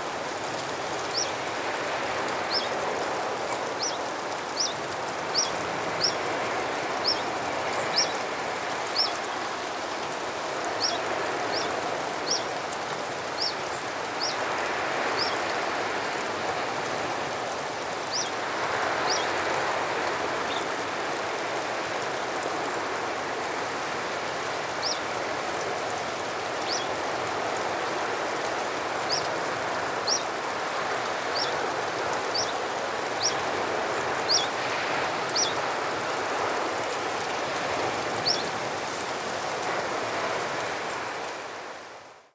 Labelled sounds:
Common Chiffchaff (Phylloscopus collybita)
- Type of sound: call